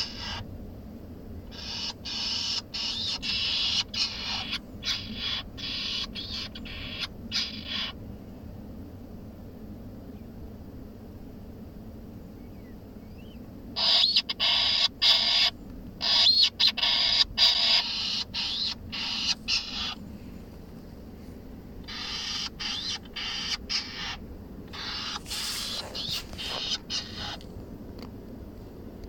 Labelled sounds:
Wedge-rumped Storm Petrel (Hydrobates tethys)